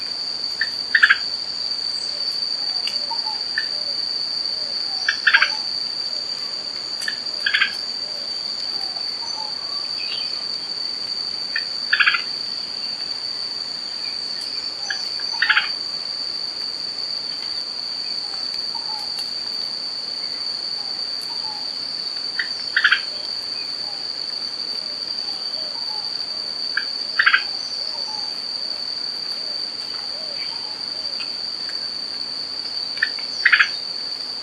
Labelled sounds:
Rusty-fronted Tody-Flycatcher (Poecilotriccus latirostris)
- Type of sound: song
- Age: adult
- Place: Aparecida de Goiânia, Viveiro Madeira Real, Goiás, Brazil
- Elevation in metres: 750
- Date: 2022-03-26 6:45